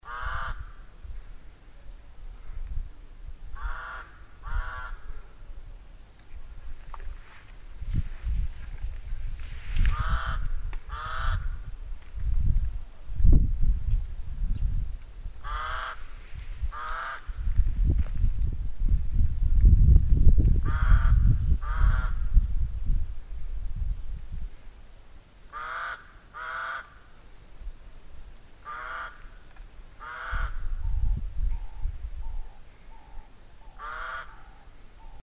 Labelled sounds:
Pied Crow (Corvus albus)
- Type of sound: call
- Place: Coagri, Quinhámel, Biombo, Guinea-Bissau
- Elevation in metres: 10
- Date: 2019-03-08 16:00